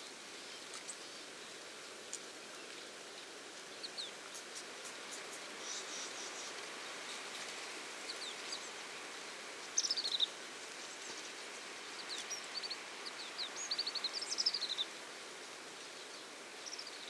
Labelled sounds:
Azure Tit (Cyanistes cyanus)